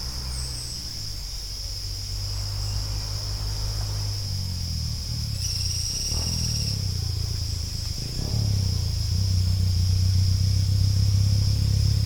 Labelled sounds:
Philippine Pygmy Woodpecker (Yungipicus maculatus)
- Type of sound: call